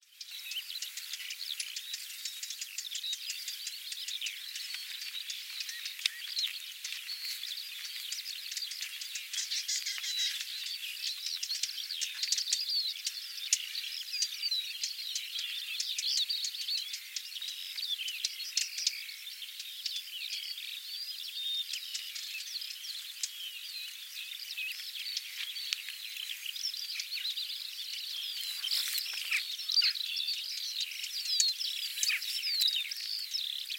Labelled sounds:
Lesser Whitethroat (Curruca curruca)
- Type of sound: alarm call, call
- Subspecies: curruca
- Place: Hoburgen, Gotland, Gotlands län, Sweden
- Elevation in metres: 10
- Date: 2016-05-20 10:00